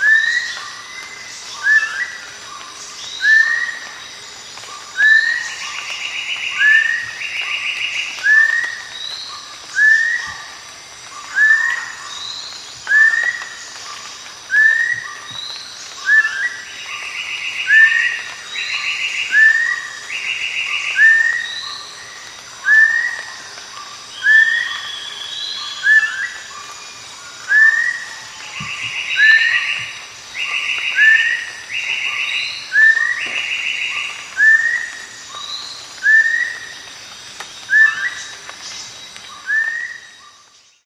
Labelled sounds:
Rufous-collared Kingfisher (Actenoides concretus)
- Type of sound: song